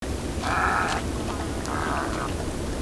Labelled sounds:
Little Egret (Egretta garzetta)
- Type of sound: call
- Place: “ Near Cixi” Hangzhou Bay Wetlands Centre, China
- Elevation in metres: 0
- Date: 2010-10-09 14:00